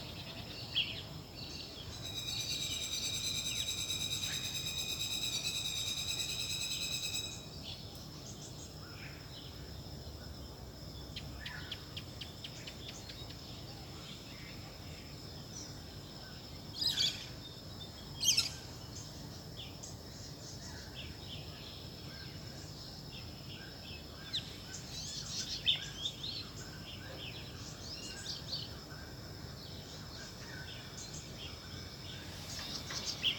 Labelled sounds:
Masked Lapwing (Vanellus miles)
- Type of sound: alarm call
- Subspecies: miles
- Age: adult
- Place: Nightcliff, Darwin Municipality, Northern Territory, Australia
- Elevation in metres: 10
- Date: 2021-11-23 05:58
- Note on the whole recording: single adult calling (from apartment courtyard over a fence), probably with nest or chicks